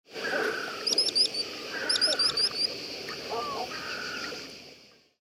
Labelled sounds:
Common Sandpiper (Actitis hypoleucos)
- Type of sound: call, flight call
- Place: Općina Pag, Zadarska županija, Croatia
- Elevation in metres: 110
- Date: 2020-08-18 06:00